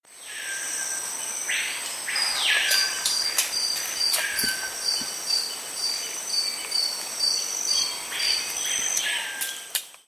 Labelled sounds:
Short-tailed Pygmy Tyrant (Myiornis ecaudatus)
- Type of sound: song
- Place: Roura, Montagne des Chevaux, French Guiana
- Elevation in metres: 110
- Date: 2019-11-03 11:00